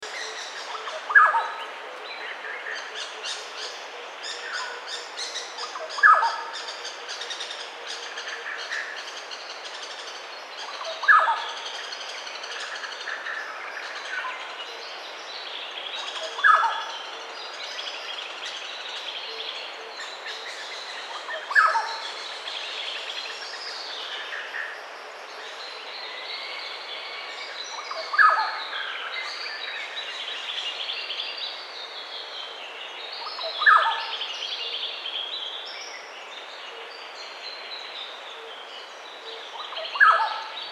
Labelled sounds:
Green-headed Oriole (Oriolus chlorocephalus)
- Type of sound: song
- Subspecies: chlorocephalus
- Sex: male
- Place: Comforzi Tea Estate nr Thyolo, Southern Region, Malawi
- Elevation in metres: 1100
- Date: 2015-12-11 10:20